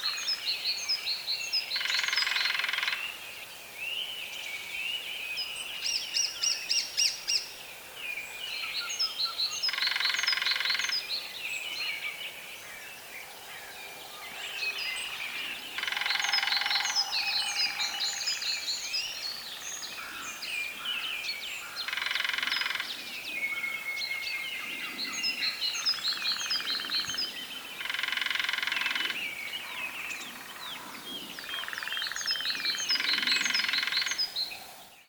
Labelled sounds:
Lesser Spotted Woodpecker (Dryobates minor)
- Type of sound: drumming